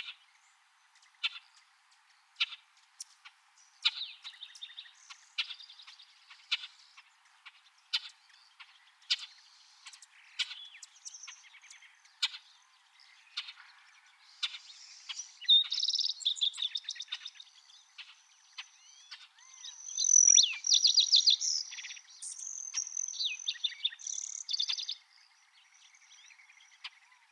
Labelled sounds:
Scott's Oriole (Icterus parisorum)
- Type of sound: call